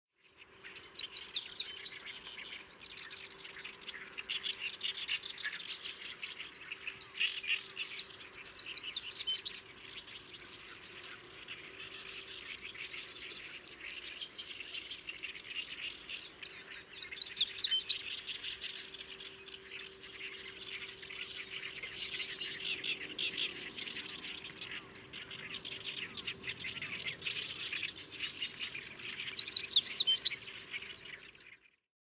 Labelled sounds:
Japanese Reed Bunting (Emberiza yessoensis)
- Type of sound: song
- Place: Ukishima reedbeds, Ibaraki Prefecture, Japan
- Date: 2015-05-16 16:00